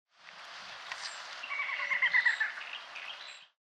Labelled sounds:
Black-throated Barbet (Tricholaema melanocephala)